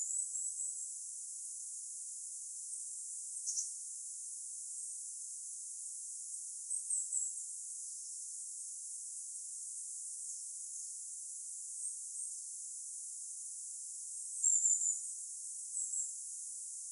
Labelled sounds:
Long-tailed Tit (Aegithalos caudatus)